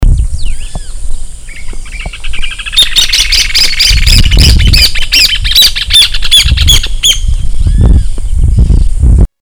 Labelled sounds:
Rufous Hornero (Furnarius rufus)
- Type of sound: song
- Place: North-east of La Para, Mar Chiquita, Córdoba, Argentina
- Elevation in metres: 80
- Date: 2004-12-19 08:00